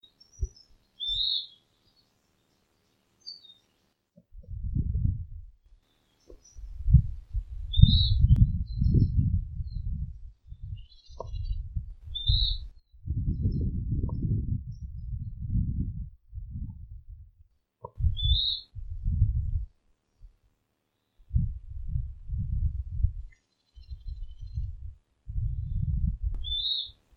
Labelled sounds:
Western Wood Pewee (Contopus sordidulus)
- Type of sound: song
- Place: Cache Creek Settling Basin, Yolo Co., CA, United States
- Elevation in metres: 10
- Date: 2016-07-10 08:00